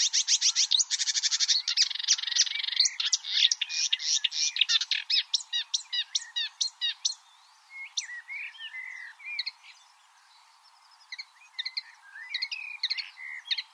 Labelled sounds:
Marsh Warbler (Acrocephalus palustris)
- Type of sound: song